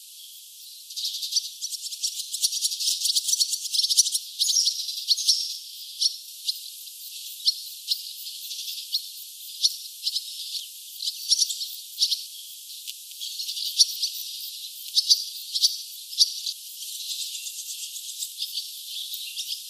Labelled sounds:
Barn Swallow (Hirundo rustica)
- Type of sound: call, flight call
- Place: Méharin, Pyrénées-Atlantiques, Aquitaine, France
- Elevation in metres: 120
- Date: 2013-07-23 12:30
- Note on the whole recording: Some Hirundo rustica on an electric cord. Others flying, returning and going out of a shed where they are nesting